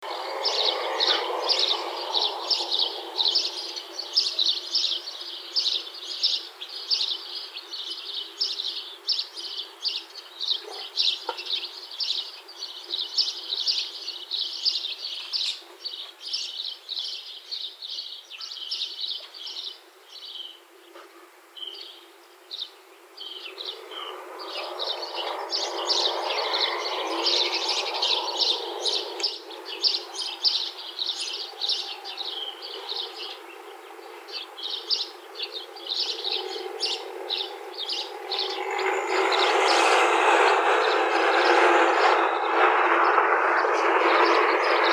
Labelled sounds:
House Sparrow (Passer domesticus)
- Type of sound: call, song
- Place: Bobingen / Schwettinger -in Bayern, Germany
- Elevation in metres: 516
- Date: 2019-07-18